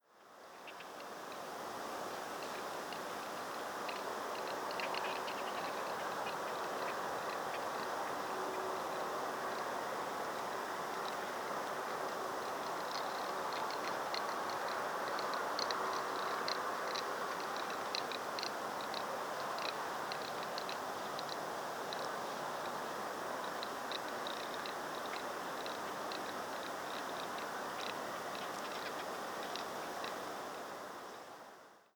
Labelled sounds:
Garganey (Spatula querquedula)
- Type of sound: nocturnal flight call
- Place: Tarnos, Landes, Nouvelle-Aquitaine, France
- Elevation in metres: 40
- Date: 2023-03-17 00:35